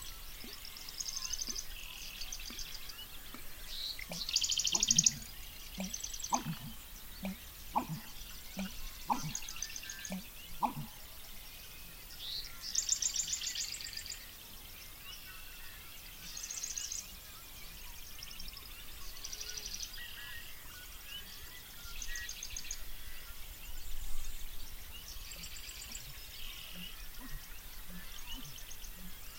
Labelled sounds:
American Bittern (Botaurus lentiginosus)
- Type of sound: pump-er-lunk